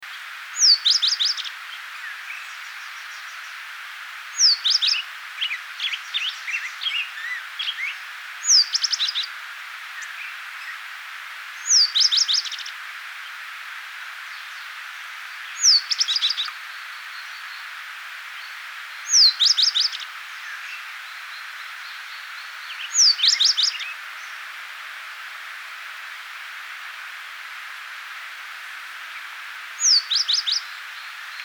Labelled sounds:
Oaxaca Sparrow (Aimophila notosticta)
- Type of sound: song
- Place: Carretera 175/Tuxtepec-Oaxaca--Km 200-205, Oaxaca, Mexico
- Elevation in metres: 1900
- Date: 2015-03-31 09:08